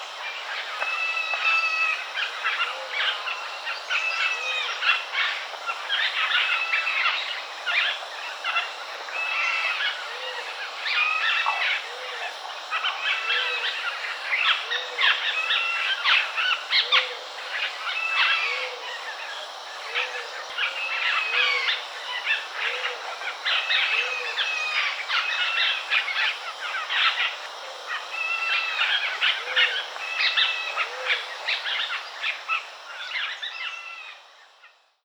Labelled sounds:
Black Bulbul (Hypsipetes leucocephalus)
- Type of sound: call